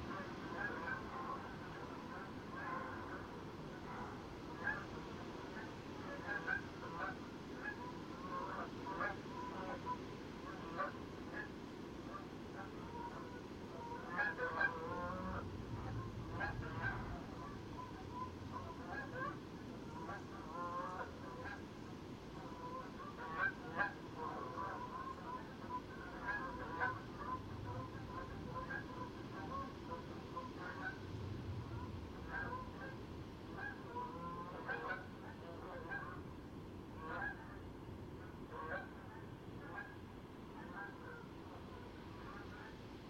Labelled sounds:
Canada Goose (Branta canadensis)
- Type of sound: nocturnal flight call